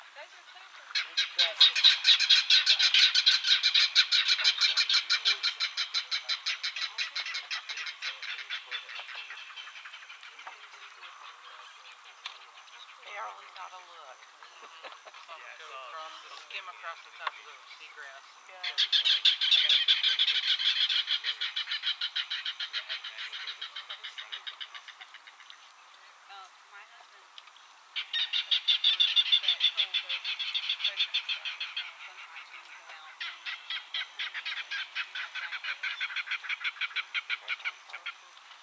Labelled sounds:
Clapper Rail (Rallus crepitans)
- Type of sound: call
- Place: Saint Helena Island, Beaufort County, South Carolina, United States
- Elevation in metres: 20
- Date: 2016-10-01 10:03
- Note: Clapper Rails conversing with one another at Hunting Island State Park, South Carolina